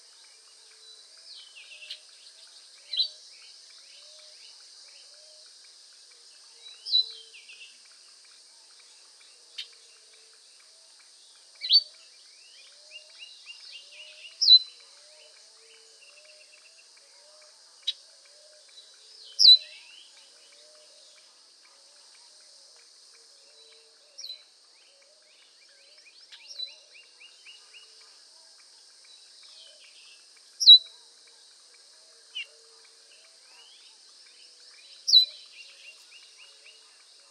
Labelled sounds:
Orchard Oriole (Icterus spurius)